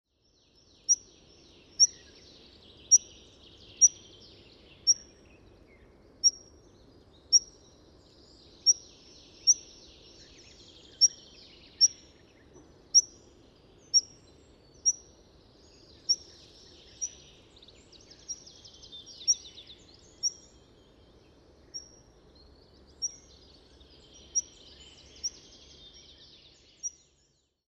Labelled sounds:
Tree Pipit (Anthus trivialis)
- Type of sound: alarm call
- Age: adult
- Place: Ängelholm Municipality, Skåne län, Sweden
- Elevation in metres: 0
- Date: 2020-06-10 08:00
- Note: Bird at breeding site, calling from a pine tree